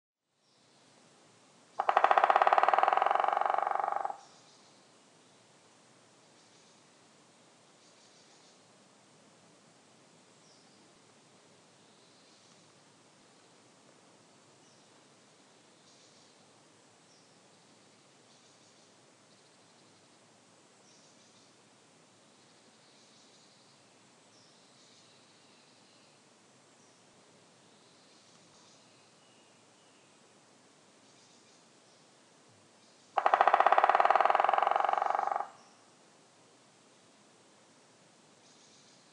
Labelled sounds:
White-backed Woodpecker (Dendrocopos leucotos)
- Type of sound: drumming
- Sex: male
- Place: undisclosed, Sweden
- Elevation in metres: 50
- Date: 2014-03-04 07:50
- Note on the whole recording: Same male as on XC168705 & XC168708. Paired with female on XC168707, XC168708, and XC168710. Birds are part of a reintroduction project